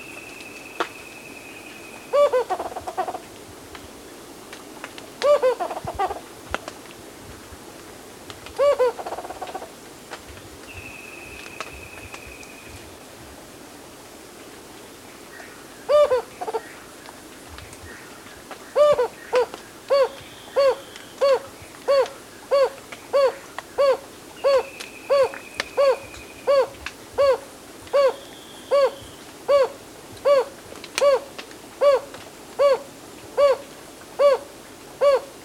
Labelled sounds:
Jocotoco Antpitta (Grallaria ridgelyi)